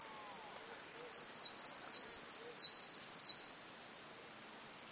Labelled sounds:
Flame-breasted Sunbird (Cinnyris solaris)
- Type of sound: song
- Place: Mount Wasbila, Pantar Island, Indonesia
- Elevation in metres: 400
- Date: 2009-12-11 08:00